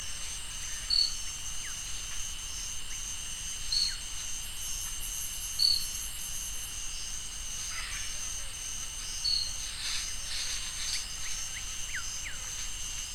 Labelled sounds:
Short-tailed Pygmy Tyrant (Myiornis ecaudatus)